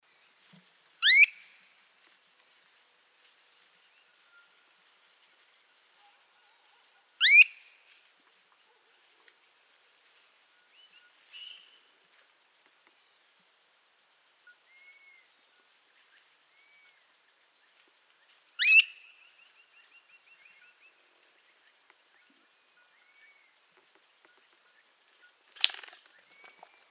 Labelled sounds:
Nutting's Flycatcher (Myiarchus nuttingi)
- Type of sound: call
- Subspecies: inquietus
- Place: Cañón Cieneguilla, Alamos, Sonora, MX, Mexico
- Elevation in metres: 500
- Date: 2014-12-17 07:11
- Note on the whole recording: calling from 3-5m up in TDF